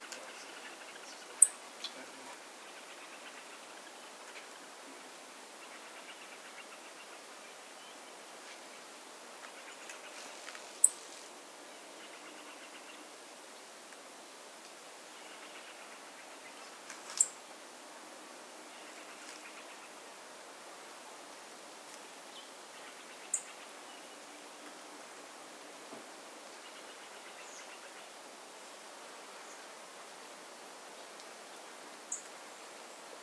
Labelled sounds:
Slate-throated Whitestart (Myioborus miniatus)
- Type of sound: call
- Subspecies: miniatus
- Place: Mesa del Campanero, Sonora, Mexico
- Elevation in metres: 2100
- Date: 2015-08-14 09:10
- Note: High pass filter ran and amplified. In an area of mixed Pine-oak with a lot of Arbutus sp with a Arctostaphylos sp. dominated understory. Calling as it was feeding and fanning its tail. Feeding low close to the ground